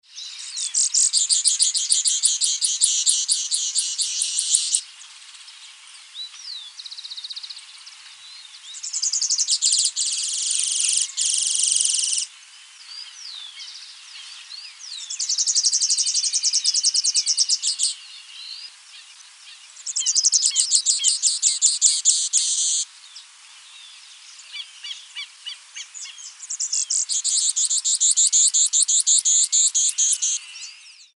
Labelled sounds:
Grassland Yellow Finch (Sicalis luteola)
- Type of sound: song
- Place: Estancia La Candelaria, Buenos Aires, Argentina
- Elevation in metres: 30
- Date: 1978-10-14 08:30